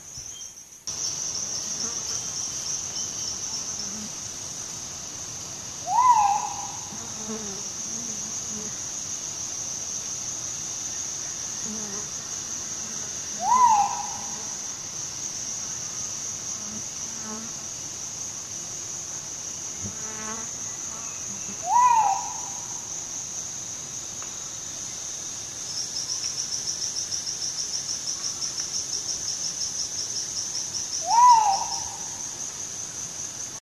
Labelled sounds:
Trumpet Manucode (Phonygammus keraudrenii)
- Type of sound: call